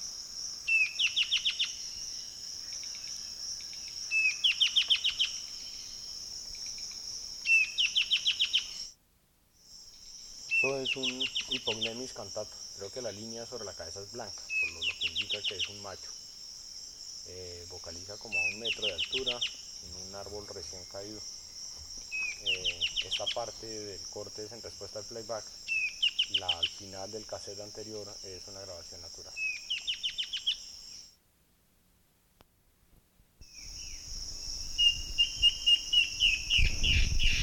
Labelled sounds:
Guianan Warbling Antbird (Hypocnemis cantator)